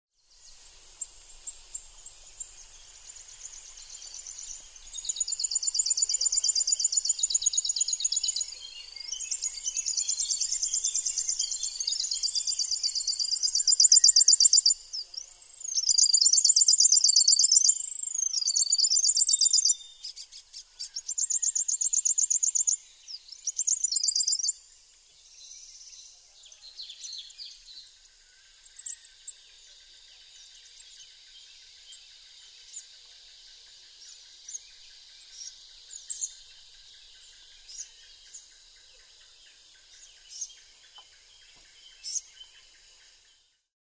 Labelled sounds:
Forest Penduline Tit (Anthoscopus flavifrons)
- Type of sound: song
- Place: Kakum National Park, Ghana
- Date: 2022-03-22 09:00